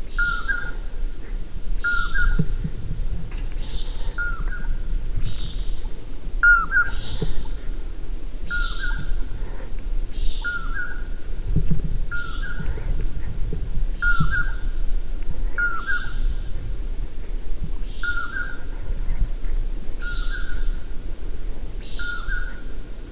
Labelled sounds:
Common Poorwill (Phalaenoptilus nuttallii)
- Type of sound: song